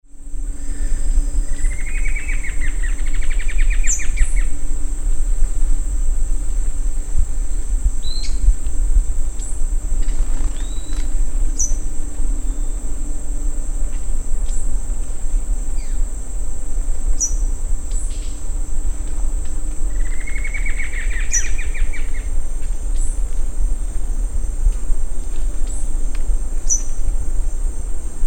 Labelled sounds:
Ancient Antwren (Herpsilochmus gentryi)
- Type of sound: song
- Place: Peru Allpahuayo-Mishana Reserve, Loreto, Peru
- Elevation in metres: 120
- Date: 2009-01-02 11:15